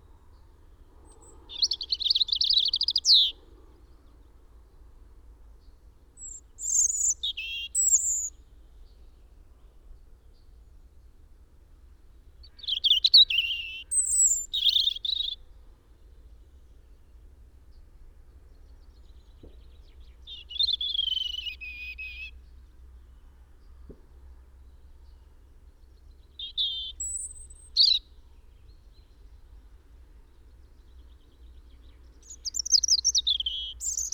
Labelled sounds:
European Robin (Erithacus rubecula)
- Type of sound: song